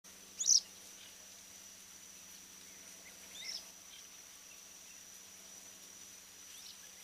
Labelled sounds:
Western Yellow Wagtail (Motacilla flava)
- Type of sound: flight call
- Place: brazo del este, sevilla, andalucía, Spain
- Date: 2016-08-13